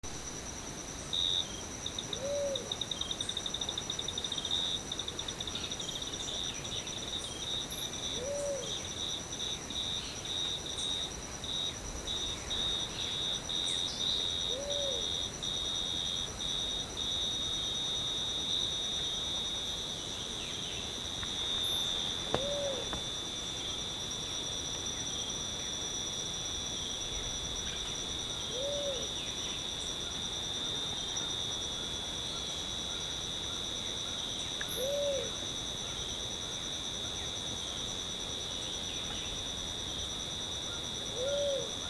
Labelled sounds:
Tolima Dove (Leptotila conoveri)
- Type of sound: song
- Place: Finca Puerto López, Vereda Buenos Aires, Nilo, Cundinamarca, Colombia
- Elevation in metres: 1350
- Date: 2014-03-07 17:00
- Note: Recorded on floor and undergrowth of Secondary Forest surrounded by coffea plantations and pasture